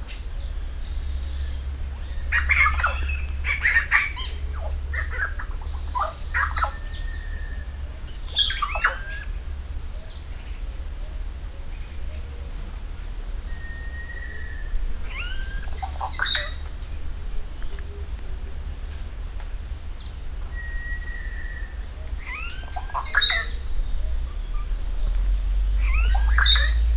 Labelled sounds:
Yellow-rumped Cacique (Cacicus cela)
- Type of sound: song